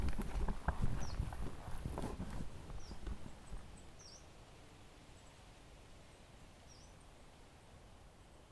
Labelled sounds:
Yellow-browed Warbler (Phylloscopus inornatus)
- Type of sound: call
- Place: Flamborough Head, East Yorkshire, UK, United Kingdom
- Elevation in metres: 40
- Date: 2020-10-15 12:34